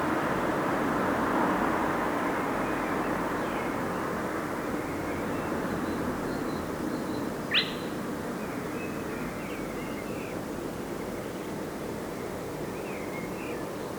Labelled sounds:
Spotted Crake (Porzana porzana)
- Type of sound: nocturnal flight call
- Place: Valensole, Alpes-de-Haute-Provence, Provence-Alpes-Côte d'Azur, France
- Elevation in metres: 600
- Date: 2020-04-03 06:17
- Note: Piège à son:4capsules primo EM172+Tascam dr05x Cri de vol Enregistré depuis la terrase en plein centre du village à 06h17